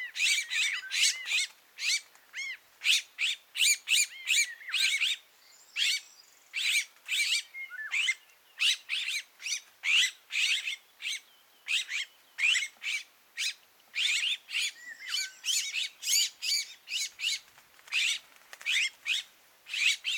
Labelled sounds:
Iberian Magpie (Cyanopica cooki)